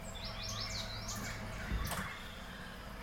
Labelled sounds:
Mangrove Warbler (Setophaga petechia)
- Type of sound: song
- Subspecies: xanthotera
- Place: Tarcoles River mouth, Costa Rica
- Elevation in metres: 2
- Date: 2020-03-04 07:00